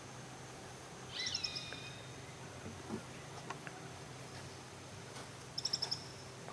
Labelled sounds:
Swallow-winged Puffbird (Chelidoptera tenebrosa)
- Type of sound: alarm call
- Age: adult
- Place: Condomínio Mansões do Araguaia - Nova Crixás, Goiás, Brazil
- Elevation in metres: 240
- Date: 2023-10-13 18:00
- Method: in the hand